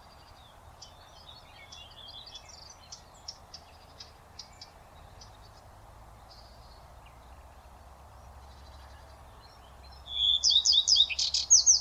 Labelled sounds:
Common Redstart (Phoenicurus phoenicurus)